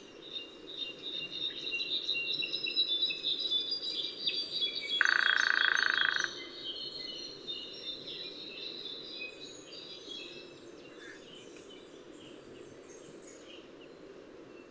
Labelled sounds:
Hairy Woodpecker (Leuconotopicus villosus)
- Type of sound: drumming